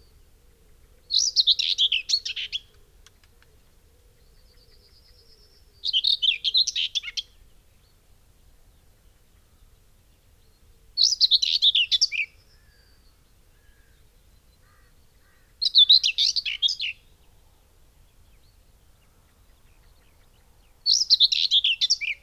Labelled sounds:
Common Whitethroat (Curruca communis)